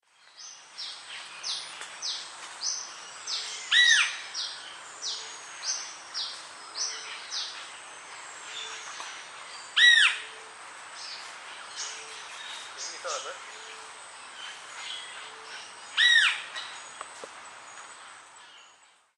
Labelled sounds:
Blue-winged Pitta (Pitta moluccensis)
- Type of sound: alarm call
- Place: Pulau Ubin, Singapore
- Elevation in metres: 0
- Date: 2019-07-07 10:30